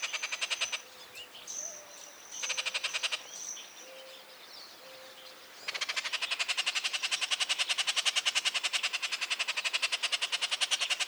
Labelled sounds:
Bullock's Oriole (Icterus bullockii)
- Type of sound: rattle